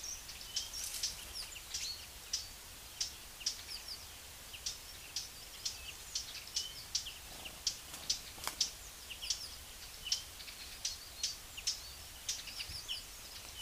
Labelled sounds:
Eurasian Blackcap (Sylvia atricapilla)
- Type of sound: call